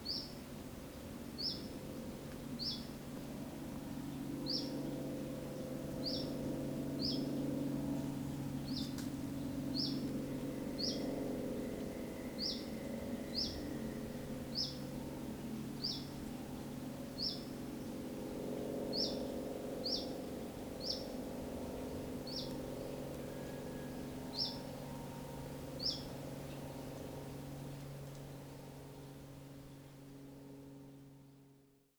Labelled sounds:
Common Chiffchaff (Phylloscopus collybita)
- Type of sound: call